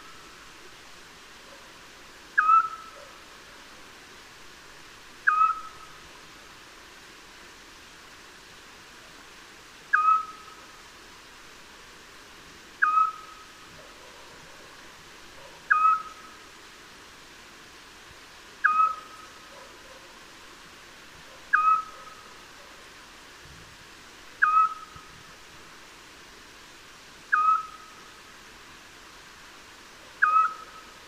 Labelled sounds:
Eurasian Scops Owl (Otus scops)
- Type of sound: song